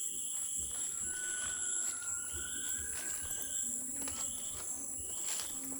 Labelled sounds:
Variegated Tinamou (Crypturellus variegatus)
- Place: Manacapuru, Amazonas, Brazil
- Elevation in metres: 30
- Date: 2020-12-22 15:00